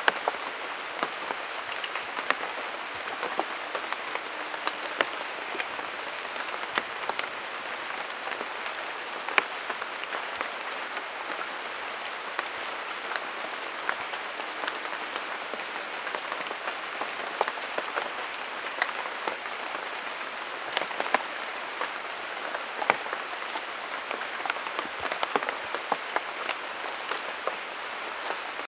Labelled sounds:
Red-banded Fruiteater (Pipreola whitelyi)